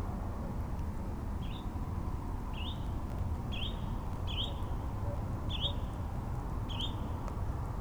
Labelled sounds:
Spotted Redshank (Tringa erythropus)
- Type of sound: nocturnal flight call
- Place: Kerlouan, France
- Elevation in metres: 10
- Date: 2024-01-26 23:30
- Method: in the hand
- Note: local bird